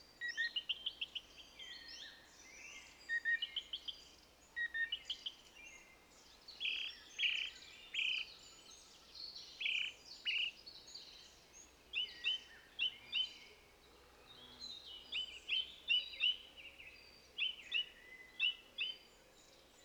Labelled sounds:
Song Thrush (Turdus philomelos)